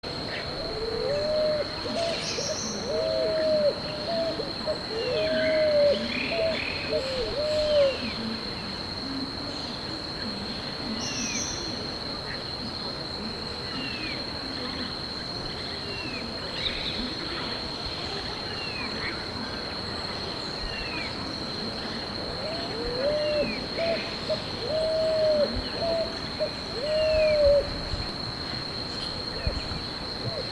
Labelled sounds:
Picazuro Pigeon (Patagioenas picazuro)
- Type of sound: song
- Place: PN Iguacu, Parana state, Brazil
- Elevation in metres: 220
- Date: 2022-07-03 07:38